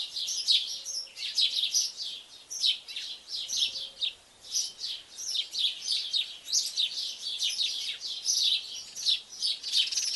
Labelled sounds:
House Sparrow (Passer domesticus)